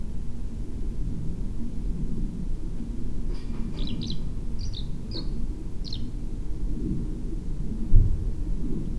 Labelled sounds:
Eurasian Skylark (Alauda arvensis)
- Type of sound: nocturnal flight call
- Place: Minnertsga, Waadhoeke, Friesland, Netherlands
- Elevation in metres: 0
- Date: 2023-10-16 22:00